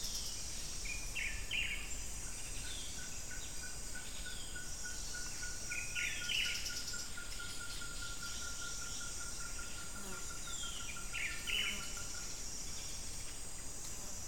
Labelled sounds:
Yellow-throated Tinkerbird (Pogoniulus subsulphureus)
- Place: Lompole, Bandundu, Mai-Ndombe, Congo (Democratic Republic)
- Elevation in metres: 360
- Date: 2023-01-13
- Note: This descendant song is commonly heard in this forest, from the canopy. I am not sure if it's a bird or an insect